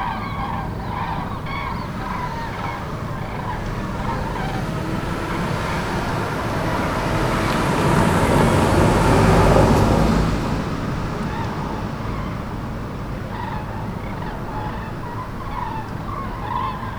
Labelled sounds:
Common Crane (Grus grus)
- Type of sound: flight call